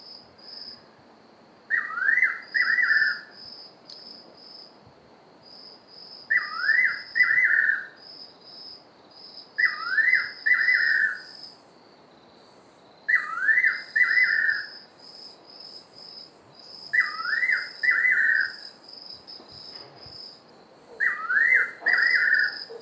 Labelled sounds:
Fiery-necked Nightjar (Caprimulgus pectoralis)
- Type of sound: song
- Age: adult
- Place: Makana Local Municipality (near Grahamstown), Western District, Eastern Cape, South Africa
- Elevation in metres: 600
- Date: 2020-03-27 19:30
- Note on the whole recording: Bird seen sitting on top of a tree and hawking insects in the dark and each time it would come back and singing a few phrases from the branch. Recorded in the evening in autumn